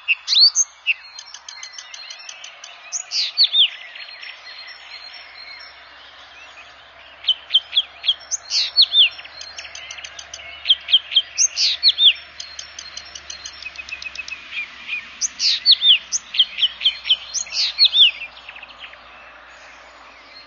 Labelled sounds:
Blyth's Reed Warbler (Acrocephalus dumetorum)